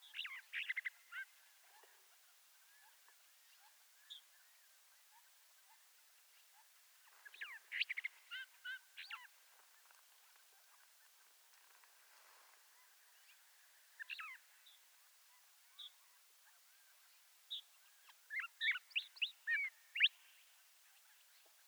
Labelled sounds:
Curve-billed Thrasher (Toxostoma curvirostre)